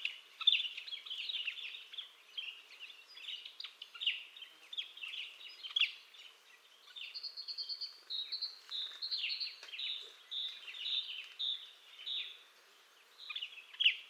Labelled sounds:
Grey Silky-flycatcher (Ptiliogonys cinereus)
- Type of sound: call